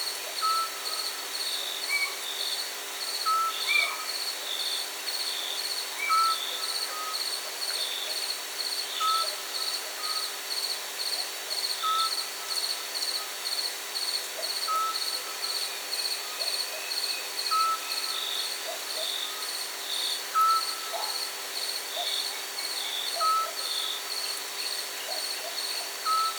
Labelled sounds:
Eurasian Scops Owl (Otus scops)
- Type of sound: song